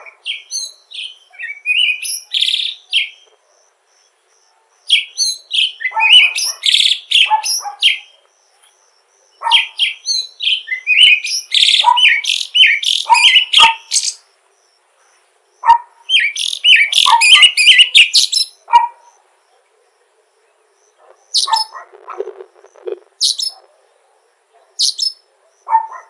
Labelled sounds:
Karoo Thrush (Turdus smithi)
- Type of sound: dogs barking
- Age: adult
- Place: City of Matlosana (near Klerksdorp), Southern DC, North West, South Africa
- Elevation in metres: 1300
- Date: 2020-12-26 20:00
- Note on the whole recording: This was recorded in my garden. Unfortunately there were a number of dogs barking as well garage doors closing and cars passing by. The call I wanted to record was vey soft at times so i attempted to reduce the other noises, but this was not too successful. It has brought out the softer sounds slightly. I have not heard this bird making these particular soft, high sounds before. Every now and then it reverts to its normal warbling song it makes at this time of the year. It was already dark at the time i recorded. There was also some wind noise across the microphone at times